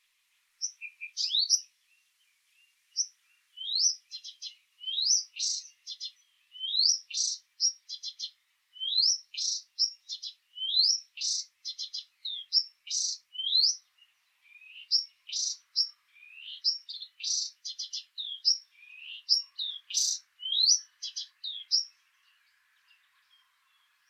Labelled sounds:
Blyth's Reed Warbler (Acrocephalus dumetorum)
- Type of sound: song